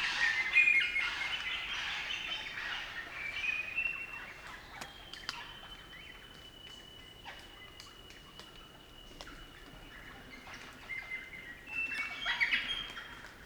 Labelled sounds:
Crimson Rosella (Platycercus elegans)